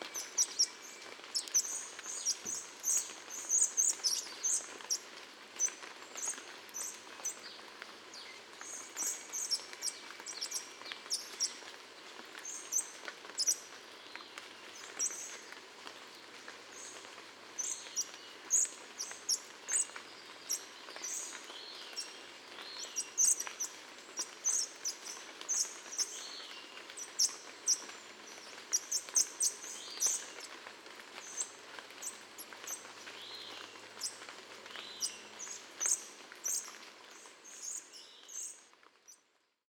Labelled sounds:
Yellow-billed Lorikeet (Neopsittacus musschenbroekii)
- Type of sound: call